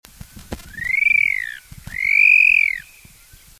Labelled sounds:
Karoo Long-billed Lark (Certhilauda subcoronata)
- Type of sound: call
- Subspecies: damarensis
- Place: Spitzkoppe, Namibia
- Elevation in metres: 1100
- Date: 2009-11-13 6:18